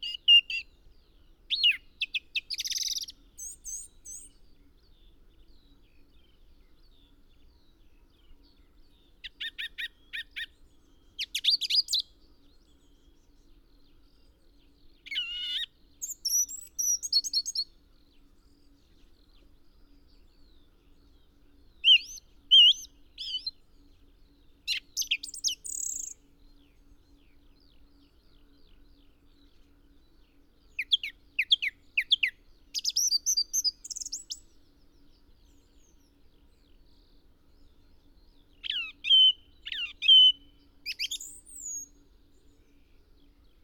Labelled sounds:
Song Thrush (Turdus philomelos)
- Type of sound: song